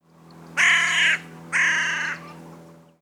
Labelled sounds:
Hooded Crow (Corvus cornix)
- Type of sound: flight call
- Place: Yumurtalık Lagünleri Milli Parkı (Halep çamı ormanı), Adana, Turkey
- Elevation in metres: 0
- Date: 2020-12-13 14:40
- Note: High-pass fitered (250Hz, 12dB). d100 + clippy em272 stereo